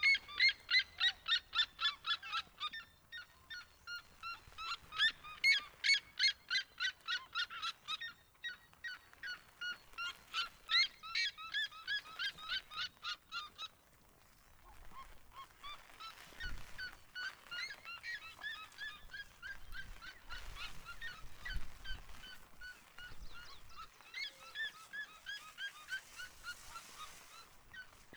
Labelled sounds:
Red-legged Seriema (Cariama cristata)
- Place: Mucugê, Bahia, Brazil
- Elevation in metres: 1100
- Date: 2021-01-15 09:00